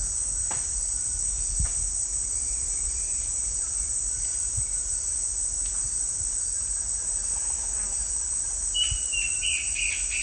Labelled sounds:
Peruvian Warbling Antbird (Hypocnemis peruviana)
- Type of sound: song